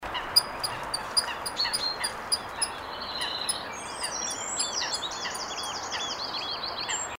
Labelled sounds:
Eurasian Coot (Fulica atra)
- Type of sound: call
- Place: Linlithgow Loch, West Lothian, Scotland, United Kingdom
- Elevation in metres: 50
- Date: 2013-05-10 07:30